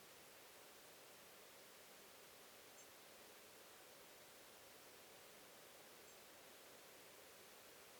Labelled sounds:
European Robin (Erithacus rubecula)
- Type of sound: nocturnal flight call
- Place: Panazol, Haute-Vienne, Nouvelle-Aquitaine, France
- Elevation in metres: 300
- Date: 2020-04-05 03:17
- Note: Son à 03h17 dans la nuit. Pas d'idée